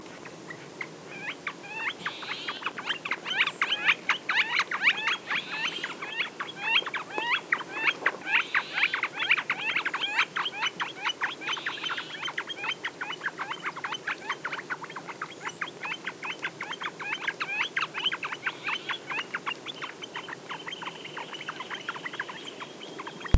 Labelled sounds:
Northern Flicker (Colaptes auratus)
- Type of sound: call
- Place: Barley Flats Road, San Gabriel Mountains, Los Angeles County, California, United States
- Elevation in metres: 1400
- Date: 2014-03-05 06:46
- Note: Natural vocalizations by up to four northern flickers that were interacting at close range with three acorn woodpeckers in a dead tree. There was also an unidentified sparrow calling. Habitat: chaparral recovering from a fire in 2009. Scattered live and dead conifers and oaks. Equipment: Olympus LS-10S, Telinga 22" paraboloid, Sennheiser ME62 microphone. Modifications to the file: cropped at the beginning. Low frequency noise filtered out